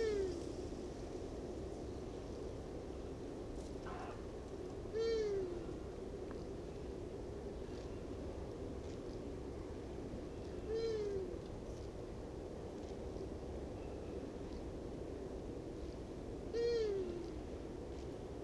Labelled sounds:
Long-eared Owl (Asio otus)